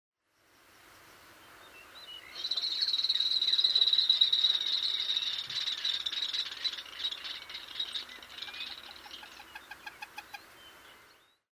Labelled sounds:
Bogota Rail (Rallus semiplumbeus)
- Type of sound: song
- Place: Guasca wetlands, Cundinamarca, Colombia
- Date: 2021-11-27 09:00